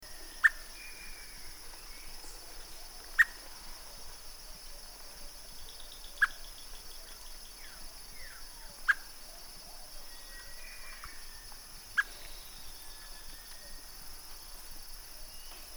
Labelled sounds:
Black-billed Thrush (Turdus ignobilis)
- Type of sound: call
- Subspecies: debilis
- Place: Wildsumaco, 5km NW Guagua Sumaco, Napo, Ecuador
- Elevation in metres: 1300
- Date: 2011-01-27 17:30
- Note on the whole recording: natural vocalization; very quiet calls from a bird perched about 7m up in a small tree